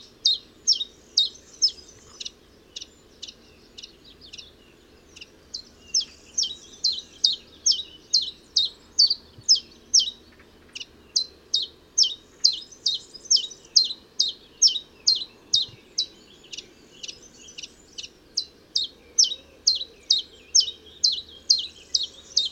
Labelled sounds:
Common Chiffchaff (Phylloscopus collybita)
- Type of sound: song
- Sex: male
- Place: Arrondissement de Lorient (near Locmariaquer), Morbihan, Bretagne, France
- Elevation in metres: 10
- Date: 2021-07-19 06:00
- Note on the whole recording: dodotronic stereo parabolic mic & Tascam DR05X